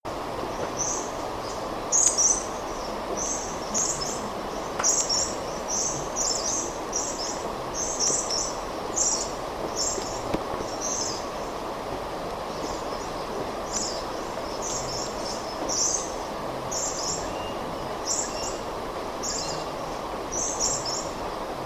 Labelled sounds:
Yellow-billed Lorikeet (Neopsittacus musschenbroekii)
- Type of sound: call
- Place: Ambua Lodge, Southern Highlands, Papua New Guinea
- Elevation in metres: 2100
- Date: 2016-06-16 07:00